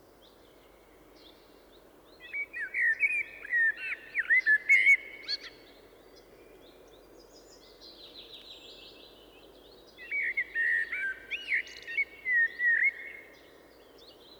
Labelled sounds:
Common Blackbird (Turdus merula)
- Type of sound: song